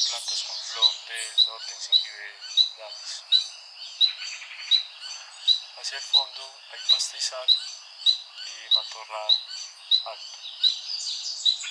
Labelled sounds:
Green Hermit (Phaethornis guy)
- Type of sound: song